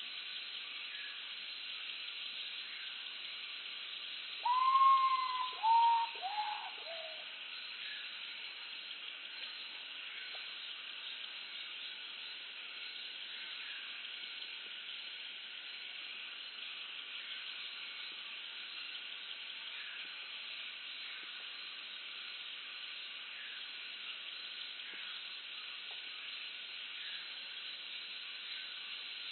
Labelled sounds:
Common Potoo (Nyctibius griseus)
- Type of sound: song